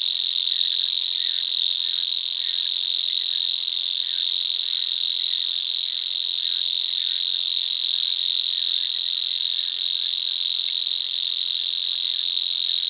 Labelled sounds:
Savi's Warbler (Locustella luscinioides)
- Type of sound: song